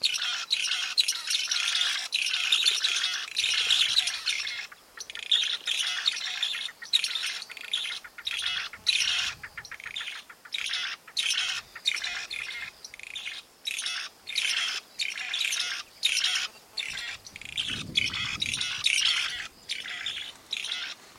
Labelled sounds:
Long-tailed Fiscal (Lanius cabanisi)
- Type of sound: song
- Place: Nairobi, Nairobi, Kenya
- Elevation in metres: 1600
- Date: 2015-05-31 16:30
- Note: Flock of eight Fiscals calling together